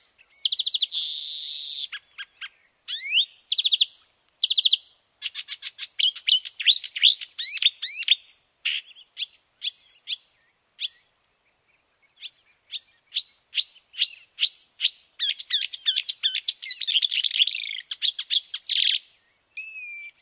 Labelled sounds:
Marsh Warbler (Acrocephalus palustris)